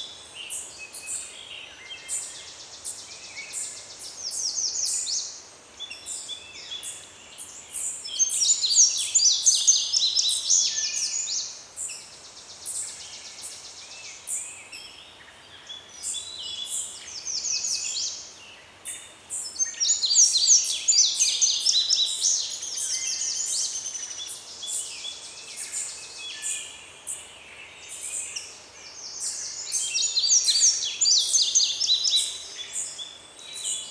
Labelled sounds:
Indigo Bunting (Passerina cyanea)
- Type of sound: song